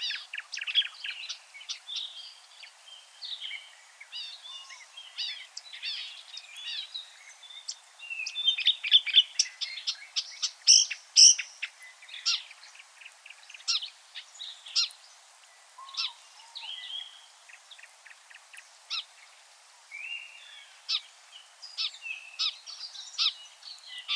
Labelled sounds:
Marsh Warbler (Acrocephalus palustris)
- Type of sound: song